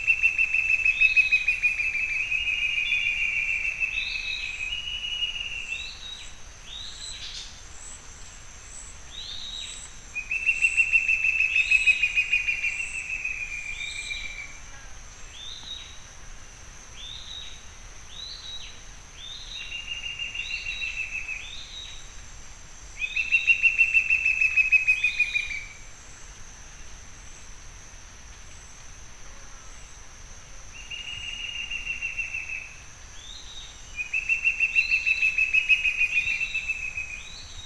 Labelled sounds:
East Amazonian Fire-eye (Pyriglena leuconota)
- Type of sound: song